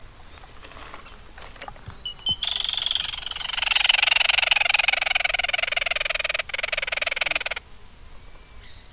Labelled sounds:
Grey-breasted Crake (Laterallus exilis)
- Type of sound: song
- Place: Carajás, Aguas Claras area, Pará, Brazil
- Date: 2005-01-11 15:00
- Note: ID certainty 100%. (Archiv. tape 352 side A track 27 seq. B)